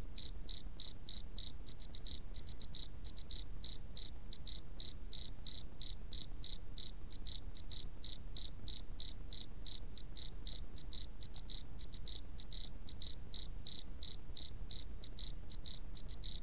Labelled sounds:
Truljalia versicolor
- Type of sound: calling song